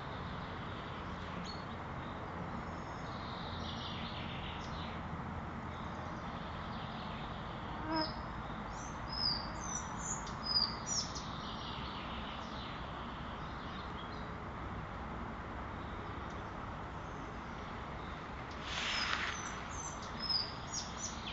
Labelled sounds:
Collared Flycatcher (Ficedula albicollis)